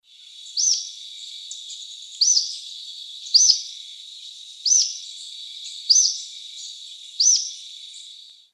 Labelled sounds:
Rough-legged Tyrannulet (Phyllomyias burmeisteri)
- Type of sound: song
- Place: Reserva Tapyta, Caazapa, Paraguay
- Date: 2001-08-01